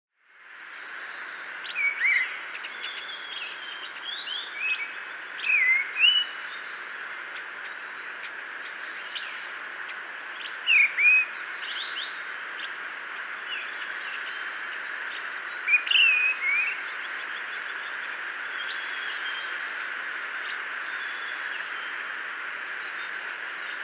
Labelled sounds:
Mistle Thrush (Turdus viscivorus)